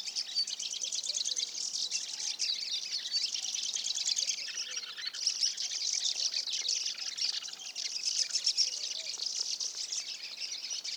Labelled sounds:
Grey-breasted Prinia (Prinia hodgsonii)